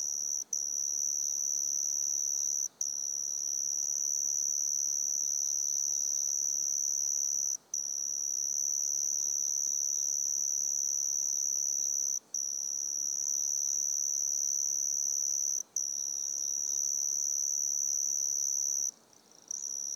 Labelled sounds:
Polionemobius taprobanense
- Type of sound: calling song